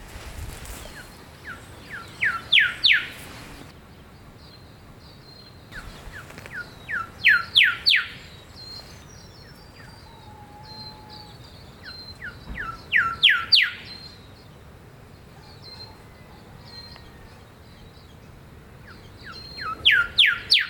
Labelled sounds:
Australian Golden Whistler (Pachycephala pectoralis)